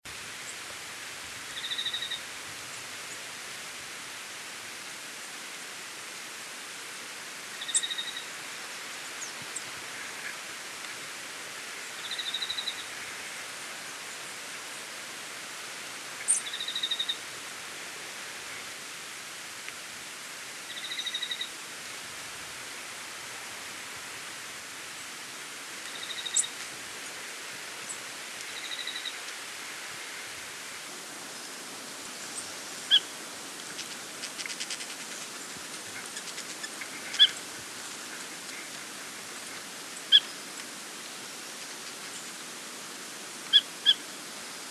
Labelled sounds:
Trilling Tapaculo (Scytalopus parvirostris)
- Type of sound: call
- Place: Corani, Chapare, Cochabamba, Bolivia
- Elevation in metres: 3300
- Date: 2021-02-23 16:53
- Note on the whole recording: DCB 829-1c